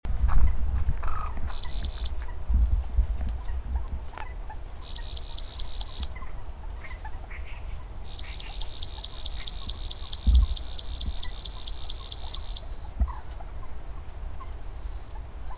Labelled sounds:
Delicate Prinia (Prinia lepida)
- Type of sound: song
- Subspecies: lepida
- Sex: male
- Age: adult
- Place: Judailiyat, Kuwait
- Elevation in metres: 0
- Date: 2013-01-30 12:00